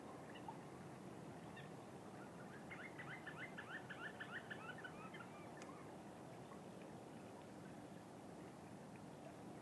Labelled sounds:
Black-tailed Godwit (Limosa limosa)
- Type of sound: call
- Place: Rossleague, Cork, County Cork, Ireland
- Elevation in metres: 10
- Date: 2022-12-10 03:00